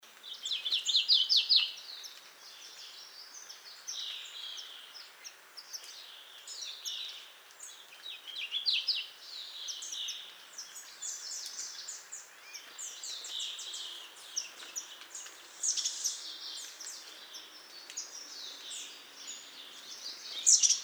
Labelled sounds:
Painted Whitestart (Myioborus pictus)
- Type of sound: song
- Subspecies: pictus
- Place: Mesa de Arturo area, above Urique, Chihuahua, Mexico
- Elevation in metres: 2100
- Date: 2013-08-13 08:30
- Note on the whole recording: 3rd recording of this individual